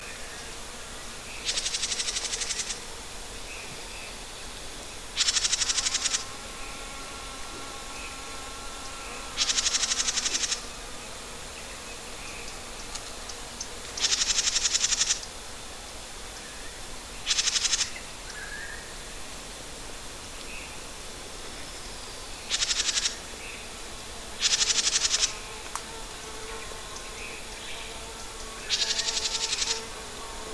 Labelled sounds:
Sinaloa Wren (Thryophilus sinaloa)
- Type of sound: call
- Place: Volcán del Fuego, Jalisco, Mexico
- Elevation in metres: 1200
- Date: 2002-03-26 06:30
- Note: ID certainty 80%. (Archiv. tape 142 side A track 14 seq. A)